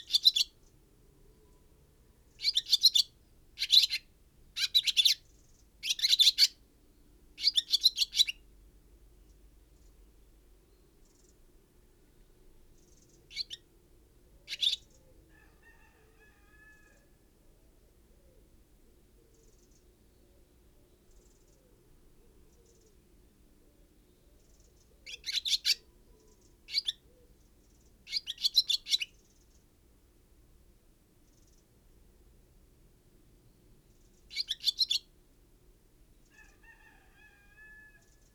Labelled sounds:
Barn Swallow (Hirundo rustica)
- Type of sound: song